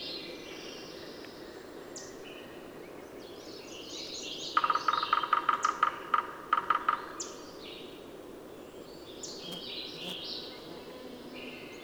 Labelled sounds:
Red-naped Sapsucker (Sphyrapicus nuchalis)
- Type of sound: drumming